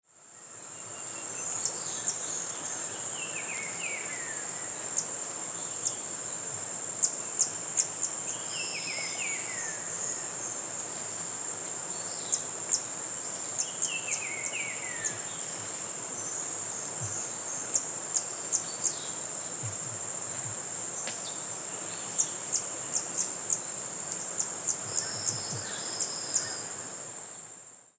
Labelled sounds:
Purple-chested Hummingbird (Polyerata rosenbergi)
- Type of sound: song, song at lek
- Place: Esmeraldas: Playa de Oro, village and vicinity, Río Santiago, Ecuador
- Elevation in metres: 80
- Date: 1997-02-24